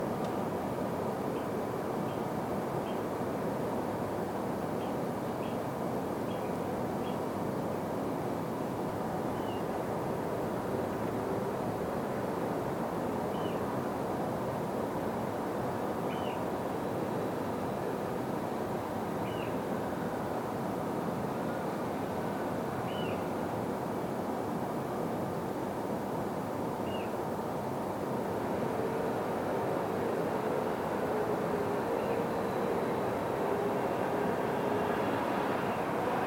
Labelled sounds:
Eurasian Oystercatcher (Haematopus ostralegus)
- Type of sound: nocturnal flight call
- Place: Saint-Ouen, commune française de la Seine-Saint-Denis, France
- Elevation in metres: 40
- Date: 2022-05-05 22:30
- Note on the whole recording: cri nocturne noctual call Possible Athene Noctua ? Comments welcome Thank you Stéphane